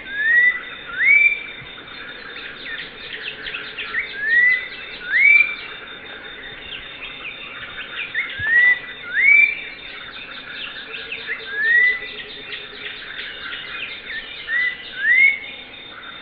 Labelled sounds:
Tanzanian Illadopsis (Illadopsis distans)